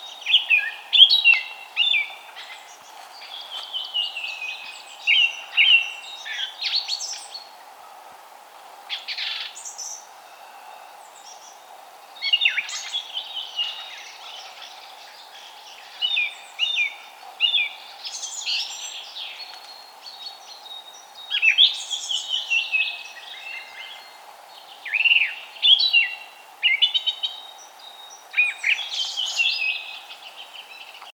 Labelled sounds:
Song Thrush (Turdus philomelos)
- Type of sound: song
- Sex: male
- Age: adult
- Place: Sovetskiy (near Nizhnij Novgorod), Nizhny Novgorod Urban Okrug, Nizhegorodskaya oblast', Russian Federation
- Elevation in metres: 150
- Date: 2020-05-02 10:17